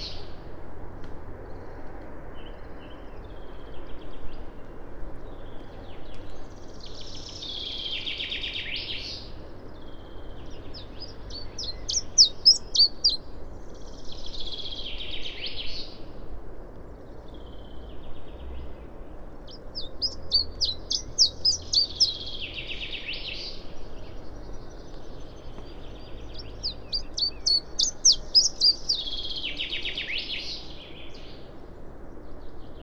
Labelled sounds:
Mountain Chiffchaff (Phylloscopus sindianus)
- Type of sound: song